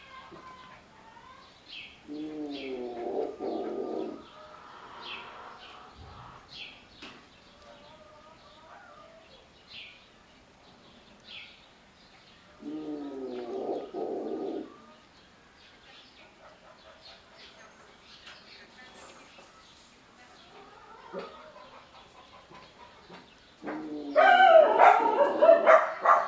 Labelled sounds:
Common Wood Pigeon (Columba palumbus)
- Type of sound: subsong